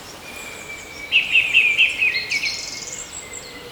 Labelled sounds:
Grey-headed Woodpecker (Picus canus)
- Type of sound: song
- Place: Arrondissement de Montbard (near Villiers-le-Duc), Côte-d'Or, Bourgogne-Franche-Comté, France
- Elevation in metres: 280
- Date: 2022-03-15 09:11
- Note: Two birds apparently, which I did not get on the field Same birds as XC710233 Normalized at -3 dB